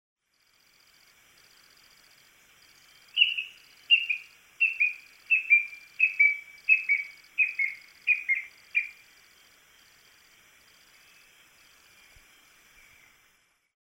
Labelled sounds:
Great Rufous Woodcreeper (Xiphocolaptes major)
- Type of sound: song
- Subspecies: estebani
- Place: Serrania de Acambuco (Finca Falcon), Tartagal, Salta, Argentina